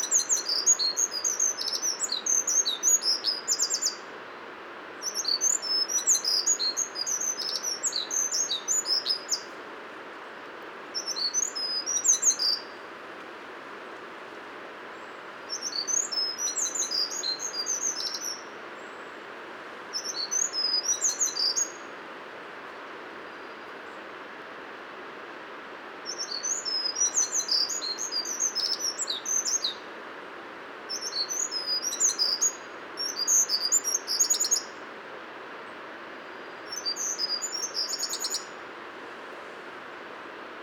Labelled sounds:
Plumbeous Water Redstart (Phoenicurus fuliginosus)
- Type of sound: song